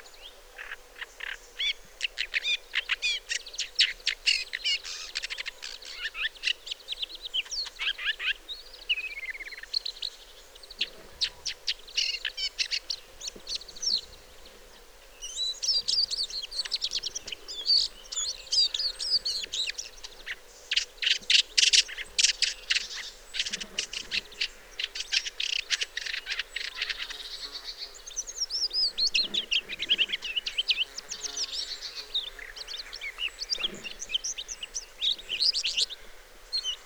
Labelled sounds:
Red-backed Shrike (Lanius collurio)
- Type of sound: subsong